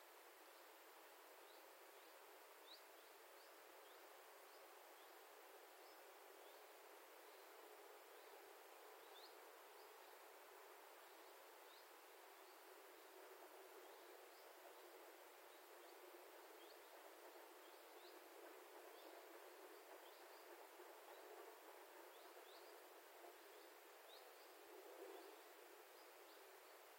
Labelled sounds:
Common Chiffchaff (Phylloscopus collybita)
- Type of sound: call